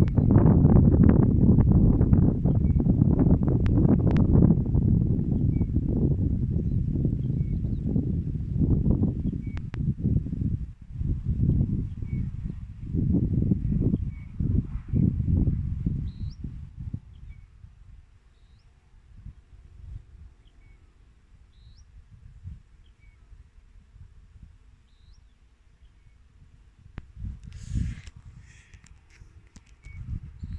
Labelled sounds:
Iberian Grey Shrike (Lanius meridionalis)